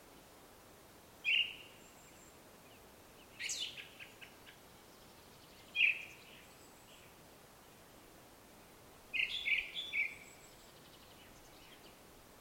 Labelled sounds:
Ring Ouzel (Turdus torquatus)
- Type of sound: song